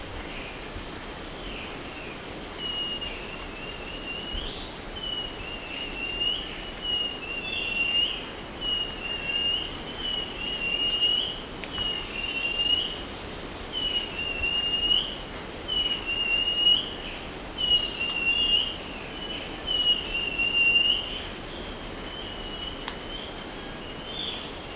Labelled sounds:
Cinereous Mourner (Laniocera hypopyrra)
- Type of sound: song
- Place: Noel Kempff Mercado National Park, Los Fierros, Bolivia
- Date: 2002-11-05 08:22
- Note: Perch height 10 m. Distance to mike: 15 m. series of songs. Habitat: Evergreen lowland forest, Terra firme forest. Ref: NKM05A255